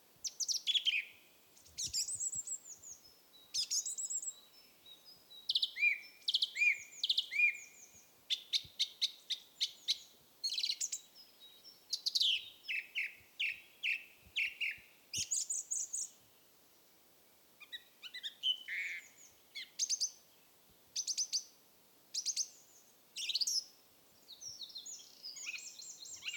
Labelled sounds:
Song Thrush (Turdus philomelos)
- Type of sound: song